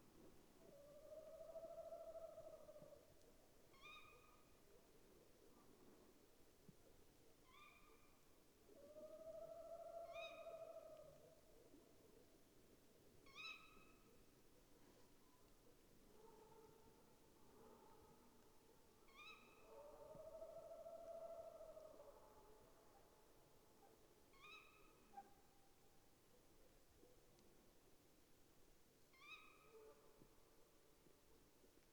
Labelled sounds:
Tawny Owl (Strix aluco)